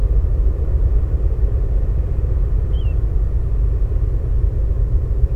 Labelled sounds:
Little Ringed Plover (Charadrius dubius)
- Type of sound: nocturnal flight call
- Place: Devesa de L'Albufera, Valencia, Spain
- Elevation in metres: 0
- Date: 2022-03-29 01:30